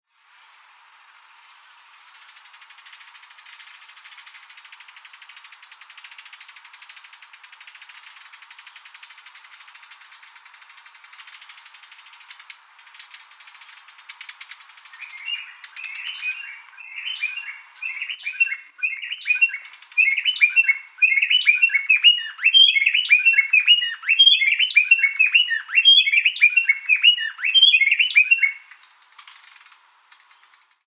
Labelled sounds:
Grey-breasted Wood Wren (Henicorhina leucophrys)
- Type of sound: alarm call, call, song
- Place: Reserva Las Tangaras, Mindo, Pichincha, Ecuador
- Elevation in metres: 1400
- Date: 2013-12-10 16:42